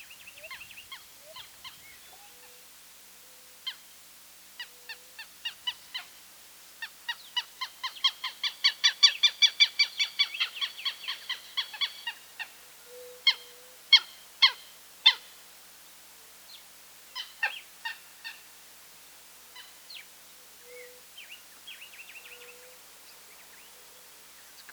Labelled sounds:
Southern Lapwing (Vanellus chilensis)
- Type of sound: song